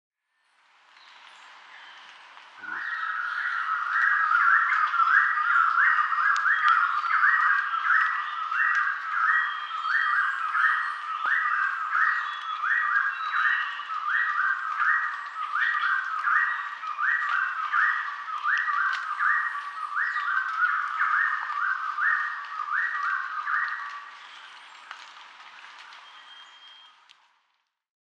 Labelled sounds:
Spotted Wood Quail (Odontophorus guttatus)
- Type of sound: duet, song
- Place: Sendero los Quetzales (Cerro Punta side), Panama
- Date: 2015-03-03 06:00